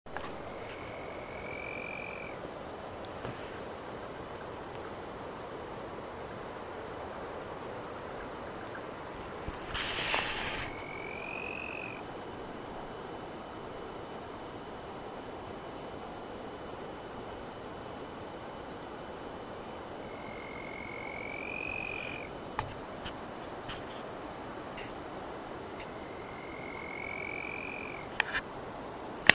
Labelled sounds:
Stripe-headed Antpitta (Grallaria andicolus)
- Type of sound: song
- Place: Abra Malaga (polilepys forest), Peru
- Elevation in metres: 3500
- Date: 2011-10-13 08:00